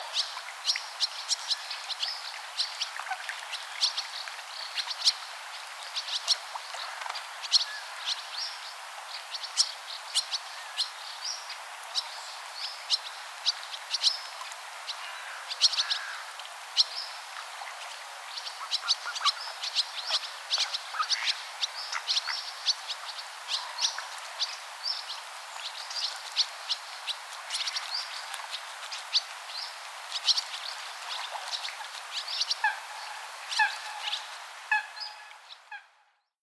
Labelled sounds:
Barn Swallow (Hirundo rustica)
- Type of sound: flight call
- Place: Elfenau, Bern, Switzerland
- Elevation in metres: 500
- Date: 2017-08-10 17:30